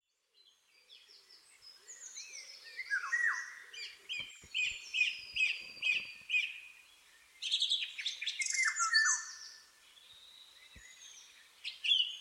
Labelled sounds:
Eurasian Golden Oriole (Oriolus oriolus)
- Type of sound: song
- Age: adult
- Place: Arrondissement de Poitiers (near Ligugé), Vienne, Nouvelle-Aquitaine, France
- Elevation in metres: 120
- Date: 2006-05-07 08:00
- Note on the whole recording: Bois de Givray